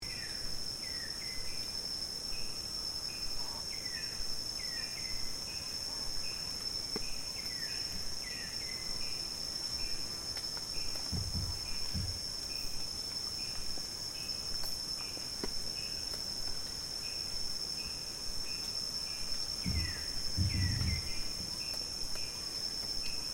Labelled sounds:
African Emerald Cuckoo (Chrysococcyx cupreus)
- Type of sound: song
- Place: Mbam et Djerem National Park, WCS research station for Chimpanzee studies, main camp, Cameroon
- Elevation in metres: 750
- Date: 2019-03-04 10:00
- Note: Second cut of the male as XC498546, two minutes later